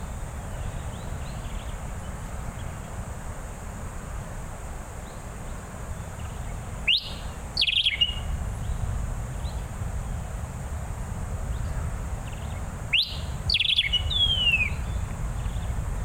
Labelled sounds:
Sombre Greenbul (Andropadus importunus)
- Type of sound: call